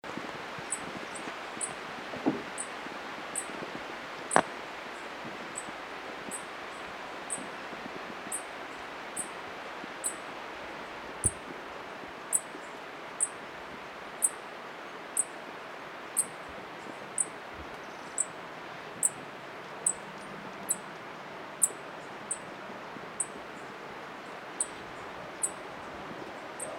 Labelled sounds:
Sooty-capped Bush Tanager (Chlorospingus pileatus)
- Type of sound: call
- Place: Copey District, Dota, San José, Costa Rica
- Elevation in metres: 2600
- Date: 2019-07-24 06:30